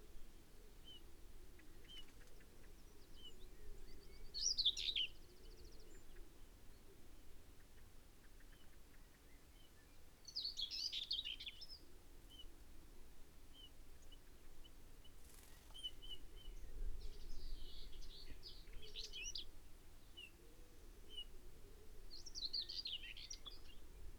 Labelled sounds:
Common Whitethroat (Curruca communis)
- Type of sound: song